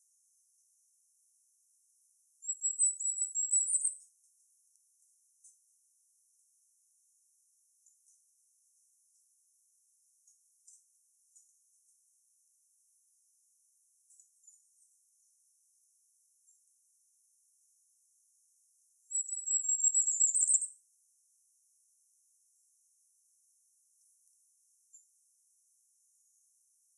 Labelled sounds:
Common Firecrest (Regulus ignicapilla)
- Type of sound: call, song
- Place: Amsterdam, Amsterdam, Noord-Holland, Netherlands
- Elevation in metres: 0
- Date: 2020-09-22 16:00